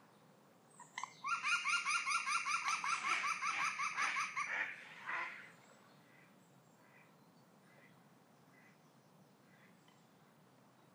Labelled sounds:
European Green Woodpecker (Picus viridis)
- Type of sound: call
- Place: Dahme-Spreewald (near Heidesee), Brandenburg, Germany
- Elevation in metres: 40
- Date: 2021-02-26 14:02